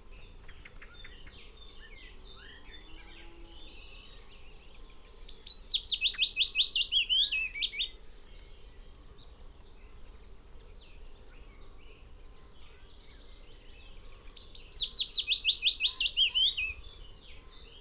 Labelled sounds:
Willow Warbler (Phylloscopus trochilus)
- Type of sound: song